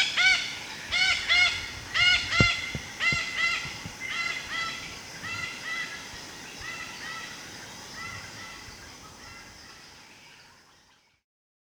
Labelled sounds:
Red-breasted Parakeet (Psittacula alexandri)
- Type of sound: song